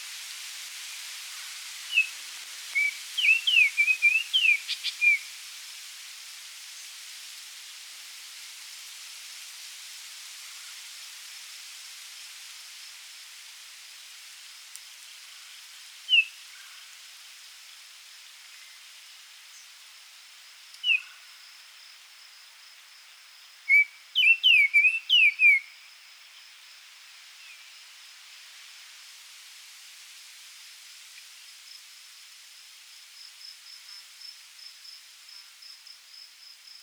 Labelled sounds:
Baltimore Oriole (Icterus galbula)